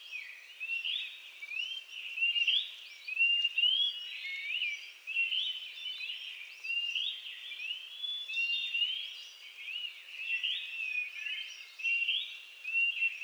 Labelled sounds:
Greater Pewee (Contopus pertinax)
- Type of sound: dawn song